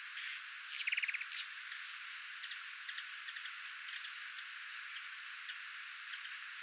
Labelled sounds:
Ruby-throated Hummingbird (Archilochus colubris)
- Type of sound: call
- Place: Bernards, Somerset County, New Jersey, United States
- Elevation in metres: 70
- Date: 2022-07-29 09:00